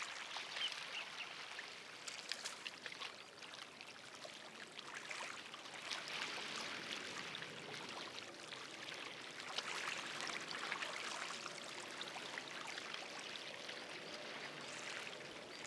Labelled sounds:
Dunlin (Calidris alpina)
- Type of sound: call